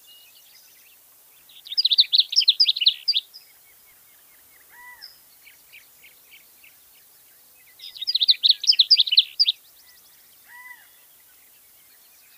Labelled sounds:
Bell's Sparrow (Artemisiospiza belli)
- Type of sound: song